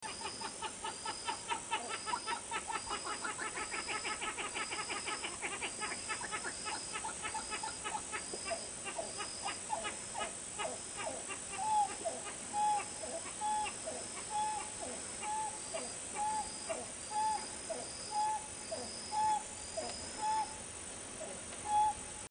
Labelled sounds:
Pied-billed Grebe (Podilymbus podiceps)
- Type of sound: duet, song
- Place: Minas, Uruguay
- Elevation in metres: 00
- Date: 2007-03-18 17:05